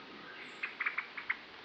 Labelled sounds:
Pale Thrush (Turdus pallidus)
- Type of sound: flight call
- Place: Kunigami, Kunigami-gun, Okinawa, Japan
- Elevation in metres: 180
- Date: 2017-03-19 11:30